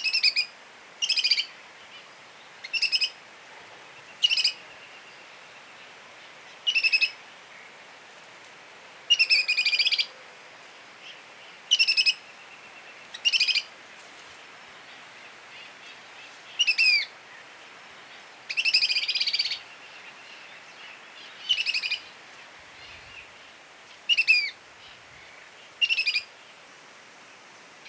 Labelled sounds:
Western Fire-eye (Pyriglena maura)